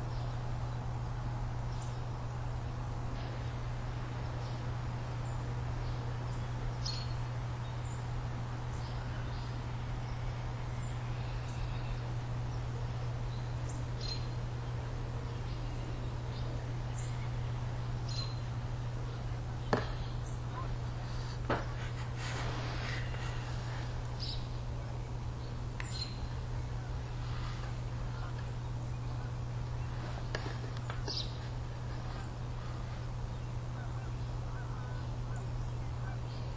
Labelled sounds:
American Robin (Turdus migratorius)
- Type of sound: call